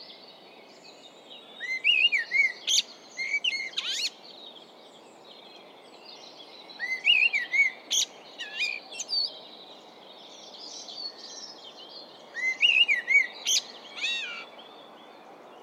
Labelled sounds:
Common Blackbird (Turdus merula)
- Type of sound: song